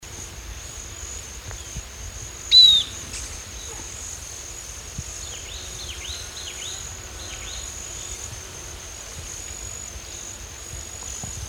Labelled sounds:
Tumbes Pewee (Contopus punensis)
- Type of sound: call
- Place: El Oro: El Cubo, Arenillas Ecological Reserve, Ecuador
- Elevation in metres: 30
- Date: 2002-08-03 14:30